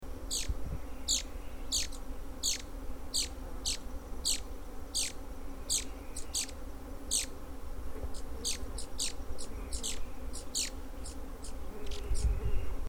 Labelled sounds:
Dusky-tailed Antbird (Drymophila malura)
- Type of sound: song
- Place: Forestal Belga (Cruce Caballero), San Pedro, Misiones, Argentina
- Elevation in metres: 420
- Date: 2019-10-19 10:00
- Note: BLL535-12 "AVES ARGENTINAS/AOP Inventario Fauna"